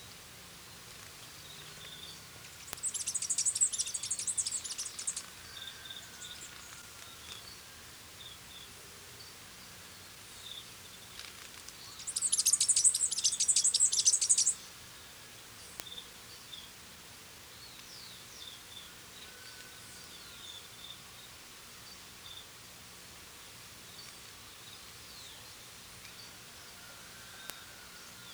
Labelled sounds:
Cinereous Conebill (Conirostrum cinereum)
- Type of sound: song